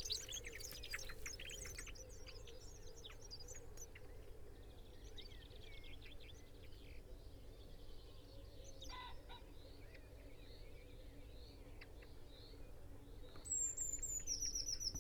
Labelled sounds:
Dunnock (Prunella modularis)